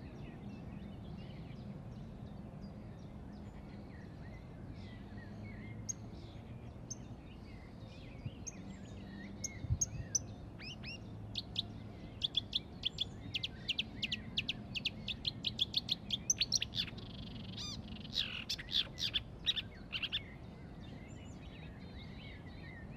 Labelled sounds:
Marsh Warbler (Acrocephalus palustris)
- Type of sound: song